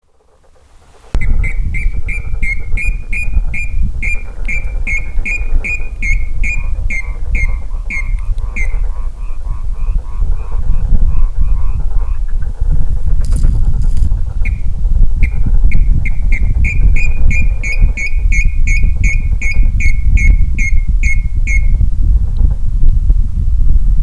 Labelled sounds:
Brown-cheeked Rail (Rallus indicus)
- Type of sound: song
- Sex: male
- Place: Khasanskiy rayon, Primorskiy kray, Russian Federation
- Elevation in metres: 130
- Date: 2015-05-08 21:00